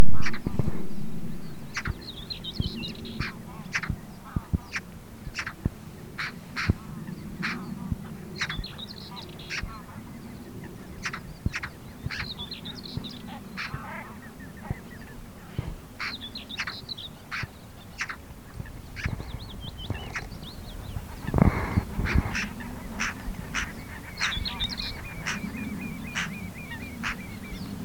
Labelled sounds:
Eurasian Magpie (Pica pica)
- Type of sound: call
- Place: Falsterbo, Nabben - the tip only, Sweden
- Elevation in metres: 2
- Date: 2010-05-20 05:26